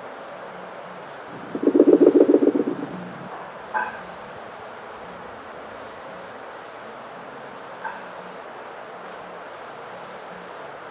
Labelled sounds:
Tawny-browed Owl (Pulsatrix koeniswaldiana)
- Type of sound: song